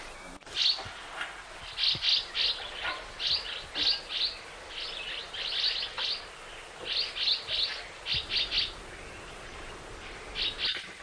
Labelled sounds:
Southern Rough-winged Swallow (Stelgidopteryx ruficollis)
- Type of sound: call
- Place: Monte San Pedro Mi, Itapúa Department, Paraguay
- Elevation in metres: 220
- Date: 2001-10-15 11:00